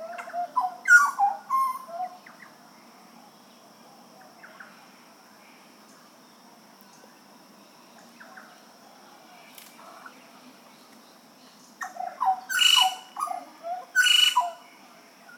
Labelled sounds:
Silver-backed Butcherbird (Cracticus argenteus)